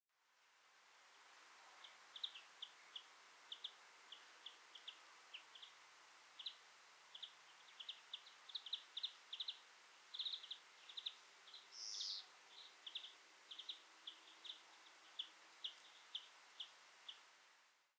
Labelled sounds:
European Greenfinch (Chloris chloris)
- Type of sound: flight call
- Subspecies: chloris
- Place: Arnhem, Arnhem, Gelderland, Netherlands
- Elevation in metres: 40
- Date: 2016-09-25 07:59